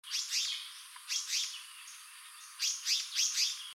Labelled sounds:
Black-naped Monarch (Hypothymis azurea)
- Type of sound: call
- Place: Tambon Na Saeng, Amphoe Ko Kha, Chang Wat Lampang, Thailand
- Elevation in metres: 260
- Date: 2016-11-19 15:00